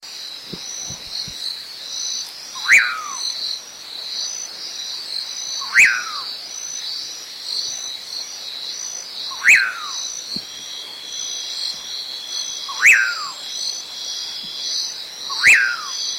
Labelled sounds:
Pauraque (Nyctidromus albicollis)
- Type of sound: song
- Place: Hato Nuevo, Chinandega, Nicaragua
- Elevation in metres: 20
- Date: 2015-05-28 21:00